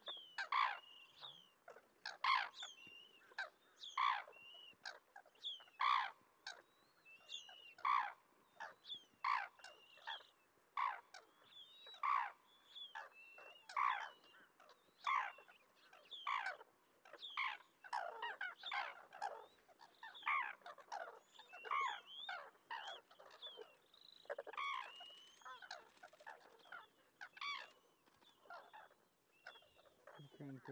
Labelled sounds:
Red-crowned Crane (Grus japonensis)